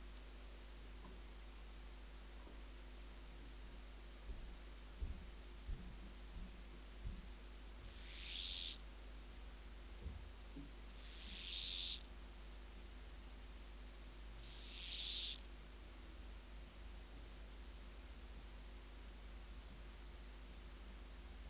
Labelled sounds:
Gran Sasso Italian Grasshopper (Italohippus monticola)
- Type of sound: calling song